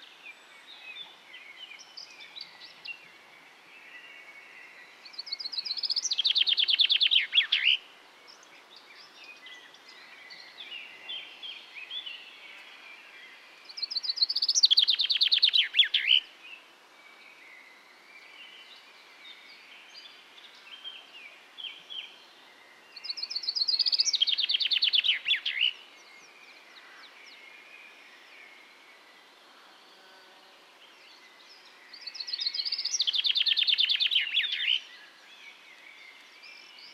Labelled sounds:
Common Chaffinch (Fringilla coelebs)
- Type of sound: song